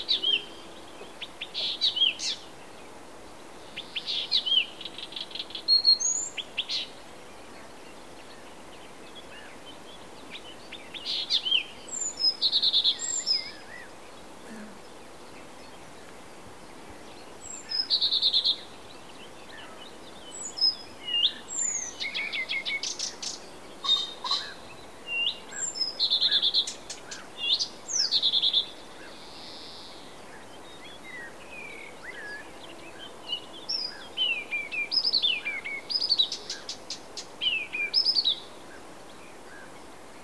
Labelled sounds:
Blyth's Reed Warbler (Acrocephalus dumetorum)